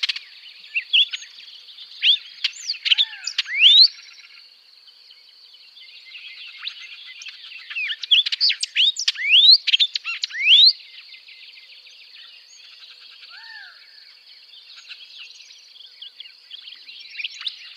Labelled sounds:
Hooded Oriole (Icterus cucullatus)